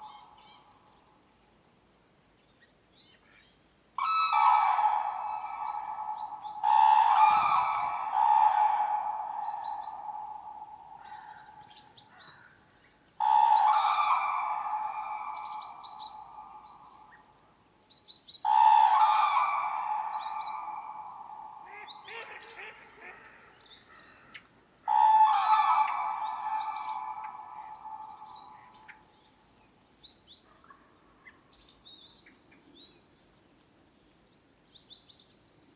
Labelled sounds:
Common Crane (Grus grus)
- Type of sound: call